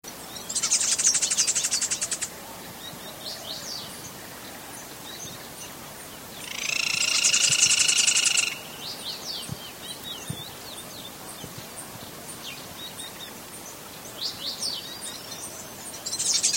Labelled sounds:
Black-eared Hemispingus (Sphenopsis melanotis)
- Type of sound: song
- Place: Serranía Bellavista, La Paz 1250 -, Bolivia
- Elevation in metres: 1650
- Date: 1997-08-29 7:19